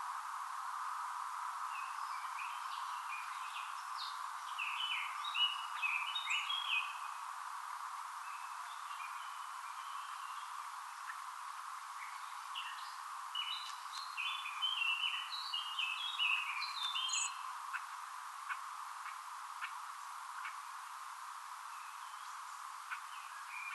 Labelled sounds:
Eurasian Blackcap (Sylvia atricapilla)
- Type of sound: song